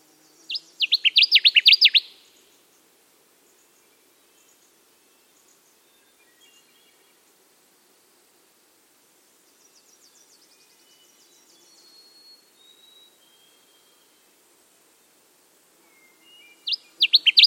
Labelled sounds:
Connecticut Warbler (Oporornis agilis)
- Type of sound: song